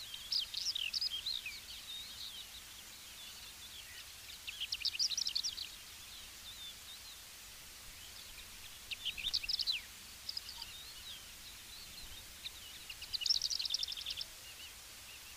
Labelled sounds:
Greater Short-toed Lark (Calandrella brachydactyla)
- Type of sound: song